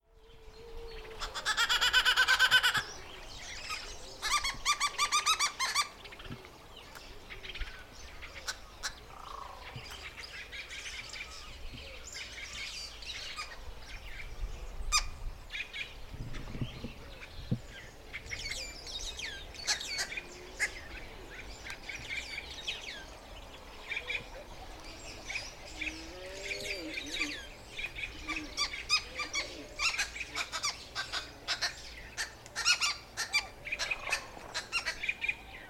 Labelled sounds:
Black-billed Wood Hoopoe (Phoeniculus somaliensis)
- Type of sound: alarm call, call
- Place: Wabe Shabelle Hotel, Langano, Ethiopia
- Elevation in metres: 1600
- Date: 2019-04-01 10:30
- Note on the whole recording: Small flock mobbing a day-roosting Greyish Eagle-Owl; crescendo of calls near end (0:56) when owl finally took off. Two cuts with long gap in between removed